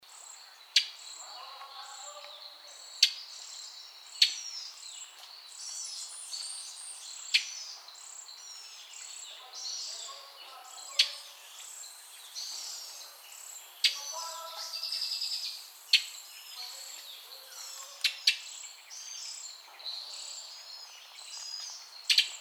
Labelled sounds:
Long-billed Bernieria (Bernieria madagascariensis)
- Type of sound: call
- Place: Mantadia trail, Mantadia NP, Toamasina Prov., Madagascar
- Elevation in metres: 1000
- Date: 2008-12-01 10:00
- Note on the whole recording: Calls (alarm?) while foraging at low height off ground in forest understory